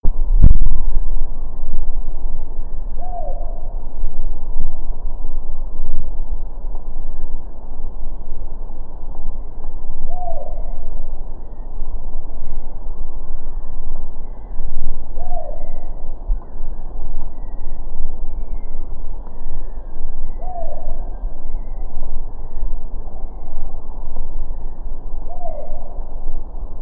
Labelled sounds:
Rufous-winged Ground Cuckoo (Neomorphus rufipennis)
- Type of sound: song
- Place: Iwokrama forest, Atta Harpy Eagle nest trail, Guyana
- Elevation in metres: 100
- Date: 2010-03-16 14:16